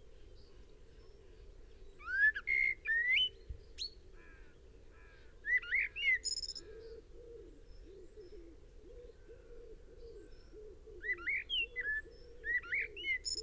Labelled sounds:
Common Blackbird (Turdus merula)
- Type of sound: song